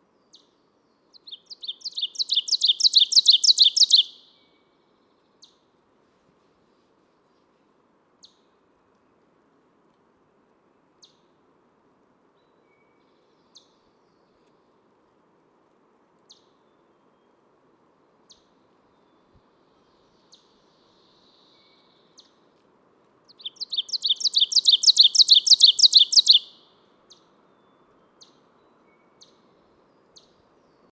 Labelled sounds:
Ovenbird (Seiurus aurocapilla)
- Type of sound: song